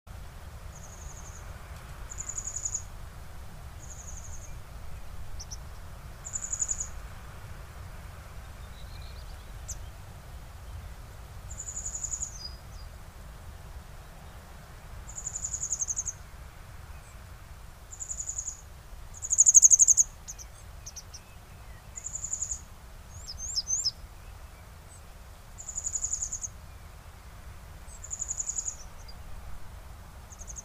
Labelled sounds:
Grey Wagtail (Motacilla cinerea)
- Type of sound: call, song
- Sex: female, male
- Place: Selva de Irati, Spain
- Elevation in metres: 800
- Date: 2017-04-28